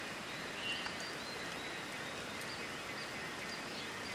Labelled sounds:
Brown Jacamar (Brachygalba lugubris)
- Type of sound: song
- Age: adult
- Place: Fazenda São Miguel, Itajá, Goiás, Brazil
- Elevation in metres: 550
- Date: 2023-10-21 9:54
- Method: in the hand